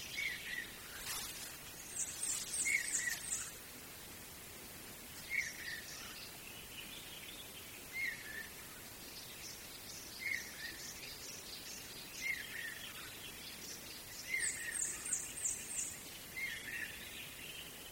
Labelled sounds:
Stork-billed Kingfisher (Pelargopsis capensis)
- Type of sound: call